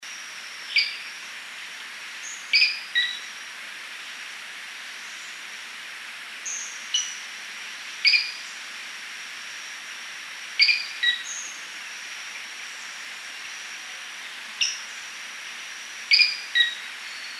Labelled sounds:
White-bellied Tody-Tyrant (Hemitriccus griseipectus)
- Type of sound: call, song
- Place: Serra do Ouro, Estação Ecológica de Murici, Murici, Alagoas, Brazil
- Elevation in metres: 480
- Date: 2002-10-06 6:15